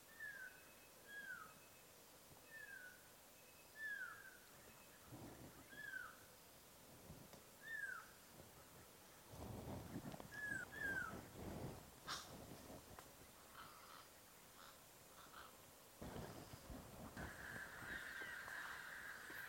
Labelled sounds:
Capuchin Babbler (Turdoides atripennis)
- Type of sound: call